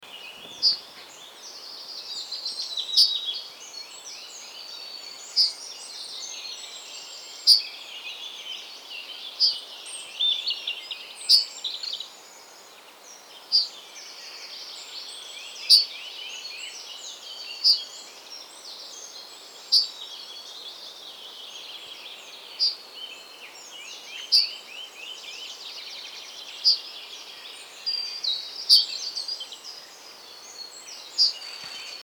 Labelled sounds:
Yellowhammer (Emberiza citrinella)
- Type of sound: call
- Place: Dwingelderveld, Drenthe, Netherlands
- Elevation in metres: 5
- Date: 2009-04-16